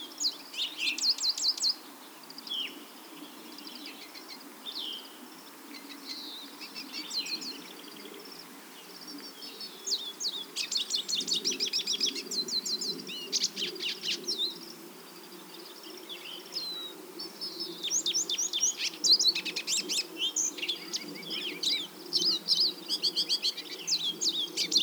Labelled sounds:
Lesser Goldfinch (Spinus psaltria)
- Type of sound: song